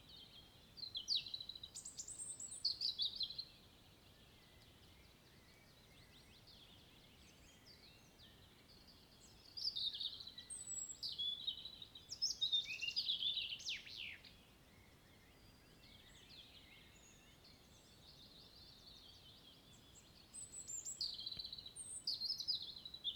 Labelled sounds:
European Robin (Erithacus rubecula)
- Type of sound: song